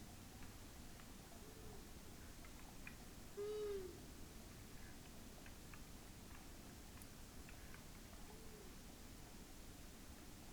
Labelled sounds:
Long-eared Owl (Asio otus)